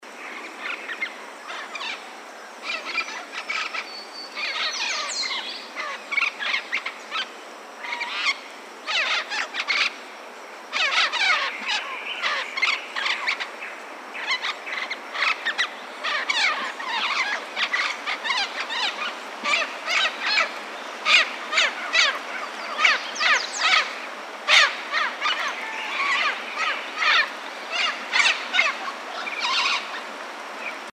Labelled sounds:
Vinaceous-breasted Amazon (Amazona vinacea)
- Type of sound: flight call
- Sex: female, male
- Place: Campos do Jordão, São Paulo, Brazil
- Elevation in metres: 1600
- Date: 2013-01-26 17:00